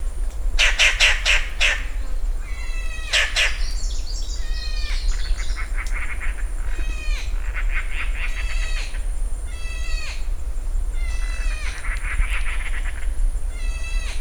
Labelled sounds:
Sickle-billed Vanga (Falculea palliata)
- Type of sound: call
- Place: Ampijoroa Station, Ankarafonsika NP, Mahajanga Prov., Madagascar
- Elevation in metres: 70
- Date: 2020-12-20 12:48